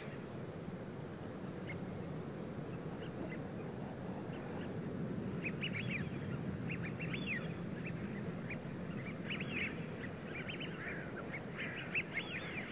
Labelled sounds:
Redwing (Turdus iliacus)
- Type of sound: nocturnal flight call